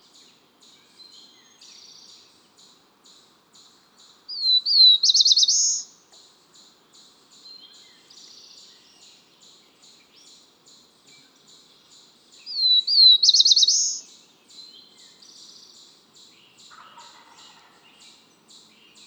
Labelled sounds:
Black-throated Blue Warbler (Setophaga caerulescens)
- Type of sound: song